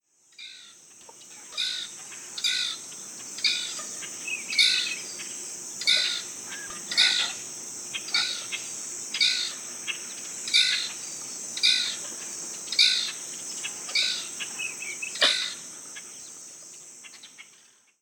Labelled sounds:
Common Grackle (Quiscalus quiscula)
- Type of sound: call
- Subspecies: quiscula
- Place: Skidaway Island, Chatham County, GA USA, United States
- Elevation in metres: 0
- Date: 2019-06-26 06:30
- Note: Freshwater wetland in maritime forest. Happened to catch an inidvidual calling